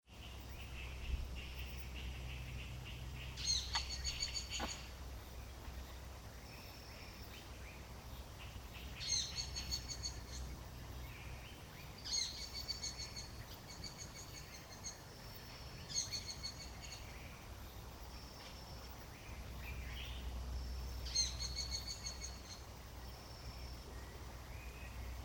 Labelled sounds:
Heart-spotted Woodpecker (Hemicircus canente)
- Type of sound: call, song
- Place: Khao Yai National Park, Nakhon Ratchasima, Thailand
- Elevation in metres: 750
- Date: 2017-07-22 05:27